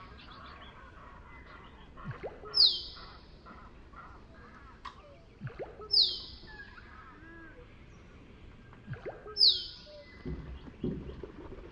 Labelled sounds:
Musk Duck (Biziura lobata)
- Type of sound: song